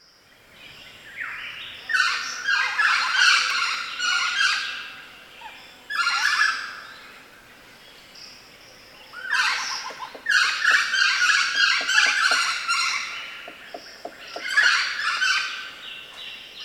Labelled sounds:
Great Slaty Woodpecker (Mulleripicus pulverulentus)
- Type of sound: call
- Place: Huai Kha Khaeng Wildlife Sanctuary, Mae Poen District, Nakhon Sawan, Thailand
- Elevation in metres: 220
- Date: 2014-07-23 08:00